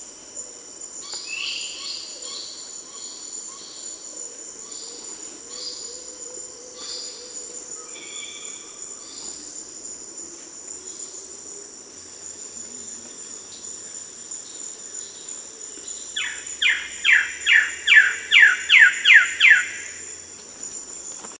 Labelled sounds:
Magnificent Bird-of-paradise (Diphyllodes magnificus)
- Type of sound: call